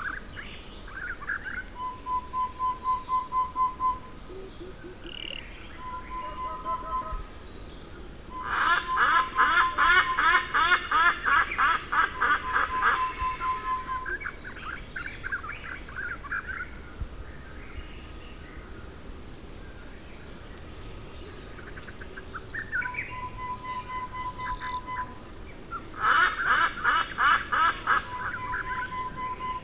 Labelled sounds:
White-spotted Flufftail (Sarothrura pulchra)
- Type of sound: song